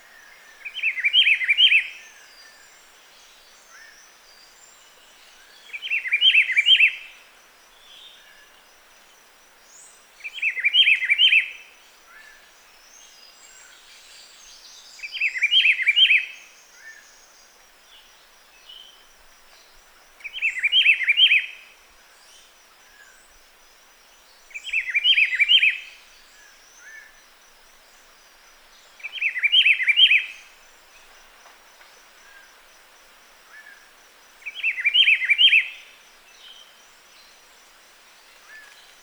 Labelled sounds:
Rufous-browed Peppershrike (Cyclarhis gujanensis)
- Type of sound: canto